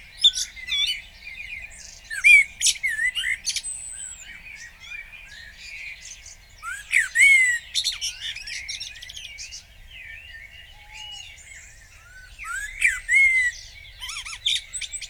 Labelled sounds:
Common Blackbird (Turdus merula)
- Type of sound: song